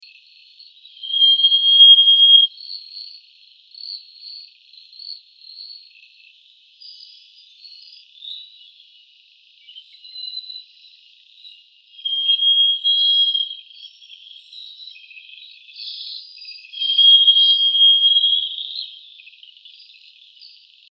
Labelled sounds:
Green Cochoa (Cochoa viridis)
- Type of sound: song
- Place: Doi Inthanon National Park, KM 37.5, Thailand
- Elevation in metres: 1700
- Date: 2012-03-26